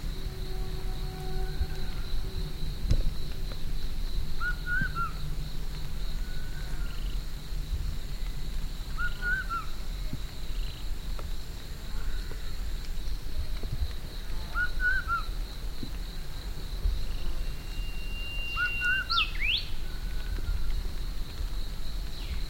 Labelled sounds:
Streak-breasted Scimitar Babbler (Pomatorhinus ruficollis)
- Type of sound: song